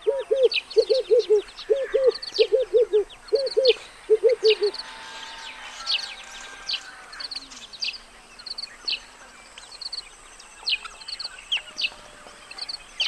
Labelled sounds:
Red-eyed Dove (Streptopelia semitorquata)